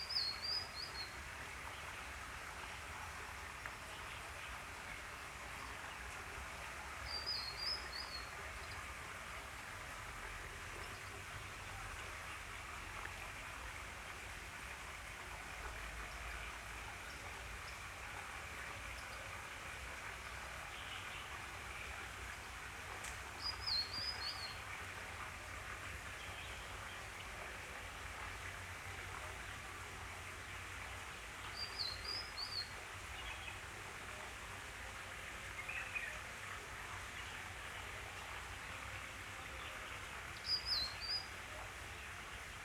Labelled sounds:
Verditer Flycatcher (Eumyias thalassinus)
- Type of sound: song